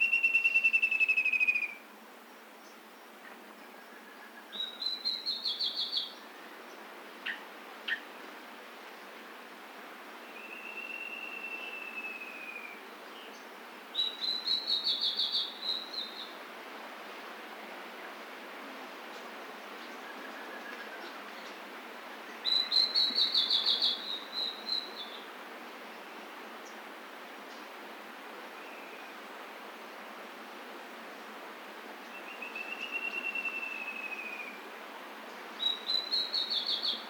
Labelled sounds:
Dull-mantled Antbird (Sipia laemosticta)
- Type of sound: Loudsong (natural)